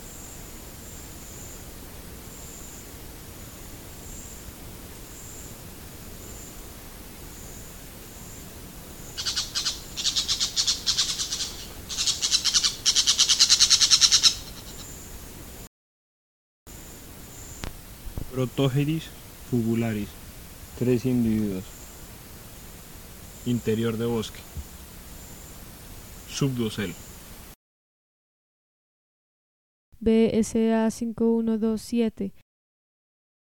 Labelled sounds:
Orange-chinned Parakeet (Brotogeris jugularis)